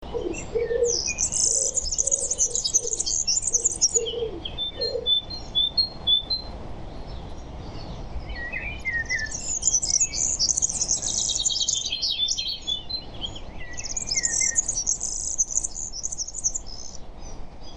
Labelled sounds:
European Serin (Serinus serinus)
- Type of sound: song
- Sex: male
- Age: adult
- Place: Näsby, Mörbylånga Municipality, Kalmar län, Sweden
- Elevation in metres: 10
- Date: 2023-05-25 09:00